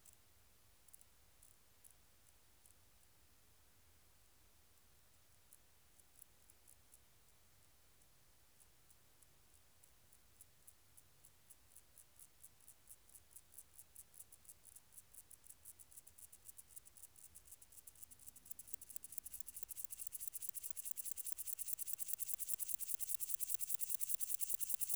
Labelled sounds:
Chorthippus apricarius
- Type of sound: courtship song